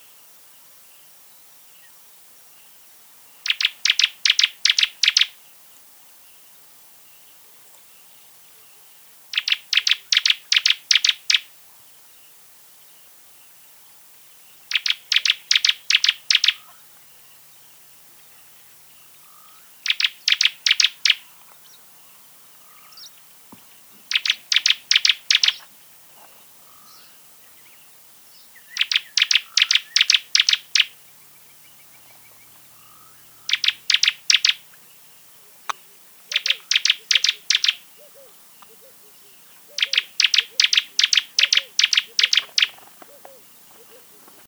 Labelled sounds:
Grey-backed Camaroptera (Camaroptera brevicaudata)
- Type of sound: song